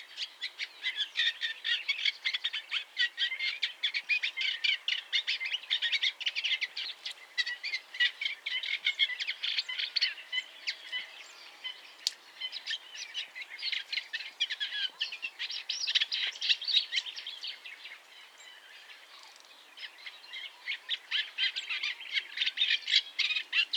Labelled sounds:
Eurasian Reed Warbler (Acrocephalus scirpaceus)
- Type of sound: song